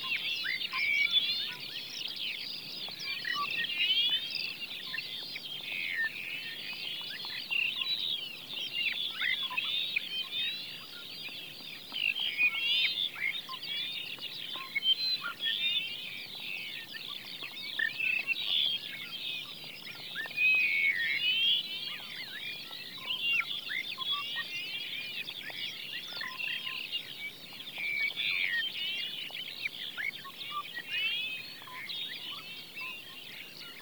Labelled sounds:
Dupont's Lark (Chersophilus duponti)